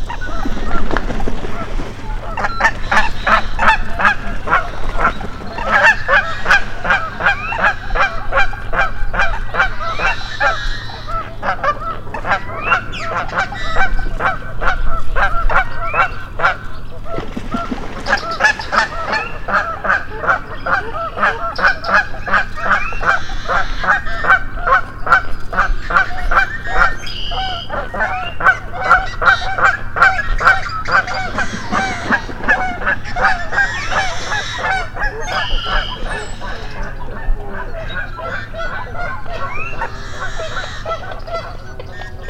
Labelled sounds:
Yellow-headed Blackbird (Xanthocephalus xanthocephalus)
- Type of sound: song